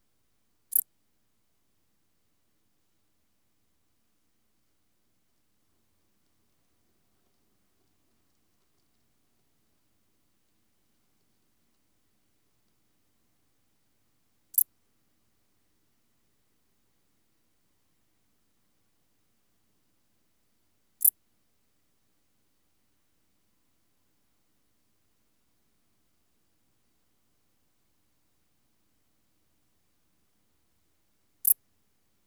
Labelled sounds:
Dark Bush-cricket (Pholidoptera griseoaptera)
- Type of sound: calling song
- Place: Schin op Geul, Schaelsberg, Netherlands
- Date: 1992-09-09